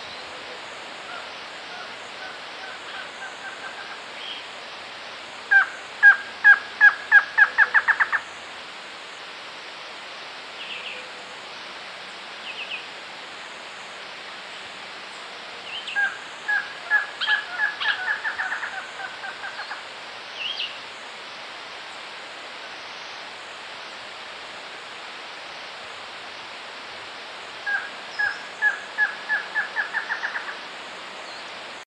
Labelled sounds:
Northern Slaty Antshrike (Thamnophilus punctatus)
- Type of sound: song